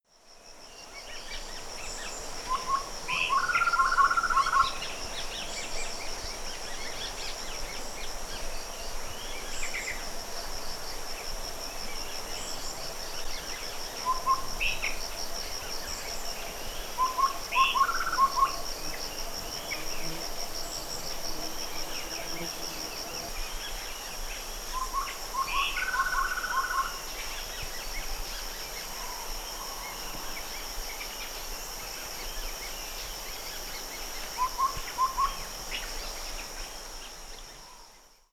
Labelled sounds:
Chestnut-rumped Babbler (Stachyris maculata)
- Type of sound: call, song
- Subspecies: maculata
- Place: Sarawak; Sri Aman Division, Batang Ai National Park, Lubang Baya field station, Malaysia
- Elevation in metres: 150
- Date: 2017-09-30 06:40
- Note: family group, (duet?); secondary forest edge Field Number: SWK2017 JRS 50 & 51